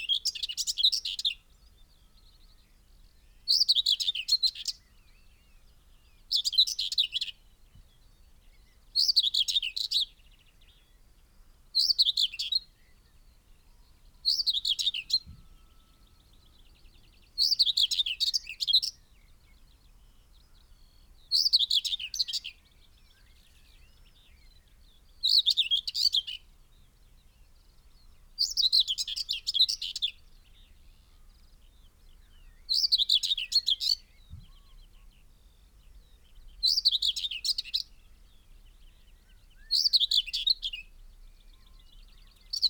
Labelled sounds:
Common Whitethroat (Curruca communis)
- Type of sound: song